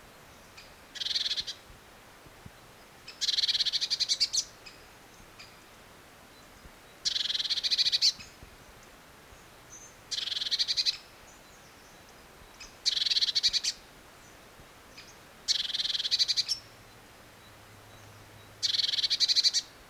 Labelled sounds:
Eurasian Blue Tit (Cyanistes caeruleus)